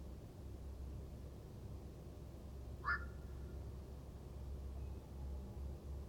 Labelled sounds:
Black-crowned Night Heron (Nycticorax nycticorax)
- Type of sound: flight call, nocturnal flight call
- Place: Arrondissement de Caen (near Feuguerolles-Bully), Calvados, Normandie, France
- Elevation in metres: 60
- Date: 2022-05-20 03:43